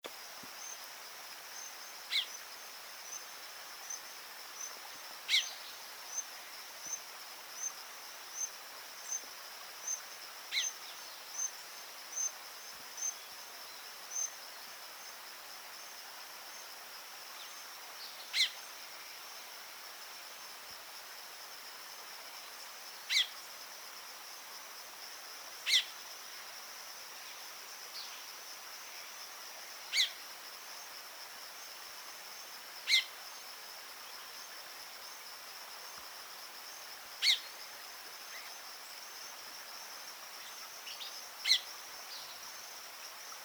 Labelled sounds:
Lemon-rumped Tanager (Ramphocelus icteronotus)
- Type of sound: call
- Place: Colibri Trail, Rio Ayampe Reserve, Manabí Province, Ecuador
- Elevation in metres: 30
- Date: 2017-12-08 17:30